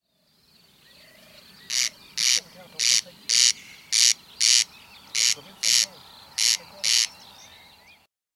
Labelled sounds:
Corn Crake (Crex crex)
- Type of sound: song
- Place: Tokaj hills, Hungary
- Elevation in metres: 160
- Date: 2010-05-13 10:00